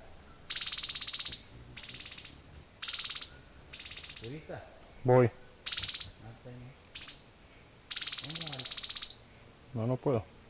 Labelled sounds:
Grey-bellied Antbird (Ammonastes pelzelni)
- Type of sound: song